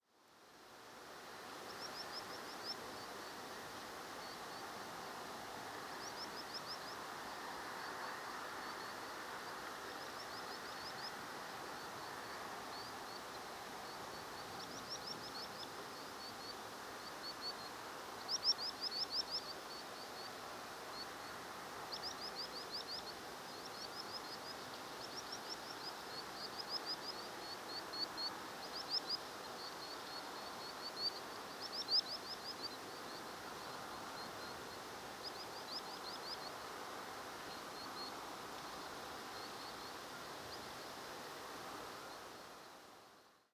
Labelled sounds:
Common Sandpiper (Actitis hypoleucos)
- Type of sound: nocturnal flight call
- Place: Tarnos, Landes, Nouvelle-Aquitaine, France
- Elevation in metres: 40
- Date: 2021-04-27 23:10